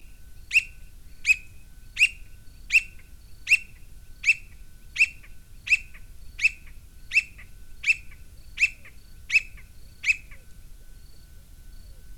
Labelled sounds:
Squirrel Cuckoo (Piaya cayana)
- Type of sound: song
- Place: Serra da Canastra, Minas Gerais, Brazil
- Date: 2004-08-01 08:30
- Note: ID certainty 100%. (Archiv. tape 329 side A track 5 seq. A)